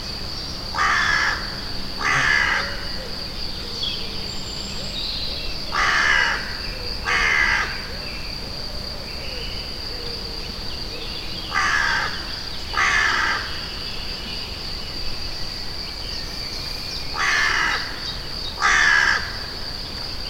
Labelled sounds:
Carrion Crow (Corvus corone)